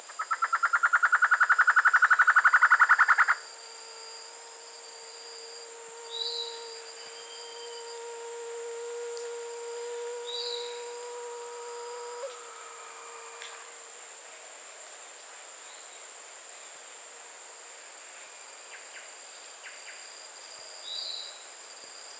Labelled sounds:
Amazonian Antshrike (Thamnophilus amazonicus)
- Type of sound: song
- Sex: male
- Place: Reserva Natural Palmarí, Rio Javarí, AM, Brazil
- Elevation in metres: 80
- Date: 2020-10-13 06:30